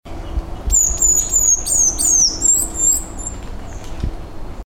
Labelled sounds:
Chestnut-headed Tanager (Thlypopsis pyrrhocoma)
- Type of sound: song
- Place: Tapira, Minas Gerais State, Brazil
- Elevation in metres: 1300
- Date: 2008-10-09 10:00